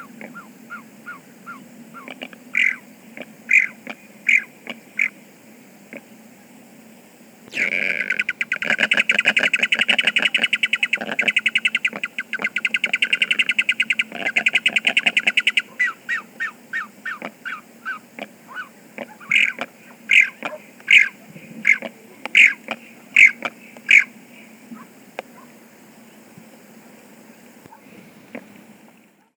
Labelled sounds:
Flying Steamer Duck (Tachyeres patachonicus)
- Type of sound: call